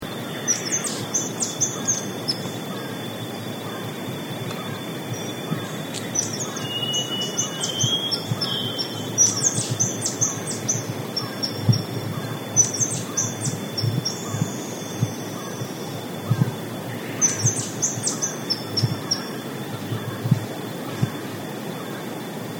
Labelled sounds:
Golden-tailed Sapphire (Chrysuronia oenone)
- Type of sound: song
- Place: Old rd Cochabamba - V. Tunari, Camp 4; Carrasco NP, Cochabamba 1000 -, Bolivia
- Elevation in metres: 1500
- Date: 1996-08-31 8:46